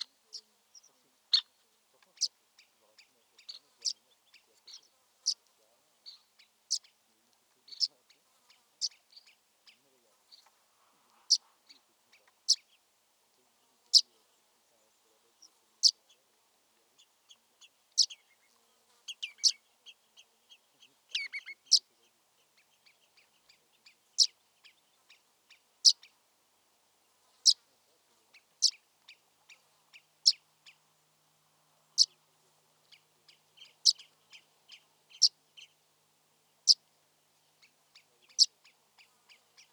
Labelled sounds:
Snow Bunting (Plectrophenax nivalis)
- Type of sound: alarm call, begging call, call, flight call, song
- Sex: female, male
- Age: juvenile
- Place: Flatey Island, Iceland
- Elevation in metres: 0
- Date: 2018-07-17 10:00